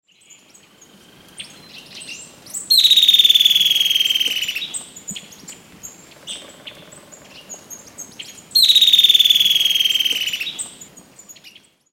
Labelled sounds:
Streak-headed Woodcreeper (Lepidocolaptes souleyetii)
- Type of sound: song
- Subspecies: souleyetii
- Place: Reserva Natural La Ceiba (Zapotillo - Loja) Cabeza de Toro, Ecuador
- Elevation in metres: 460
- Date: 2014-09-02 07:00